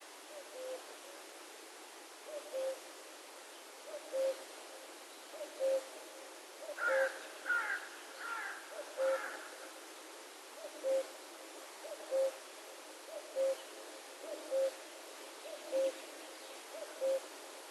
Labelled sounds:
Common Cuckoo (Cuculus canorus)
- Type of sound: song
- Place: East of awo-Senioren Haunstetten - near Augsburg, Germany
- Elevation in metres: 500
- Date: 2015-06-14 08:30
- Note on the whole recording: in mixed forest --- sound was trapped